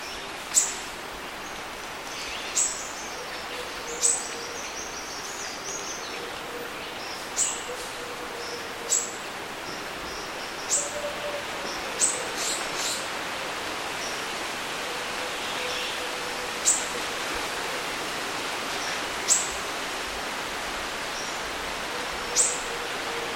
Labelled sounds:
Yellow-sided Flowerpecker (Dicaeum aureolimbatum)
- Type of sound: call
- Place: Tambun, West Dumoga, North Sulawesi, Indonesia
- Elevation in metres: 160
- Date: 2014-09-15 10:00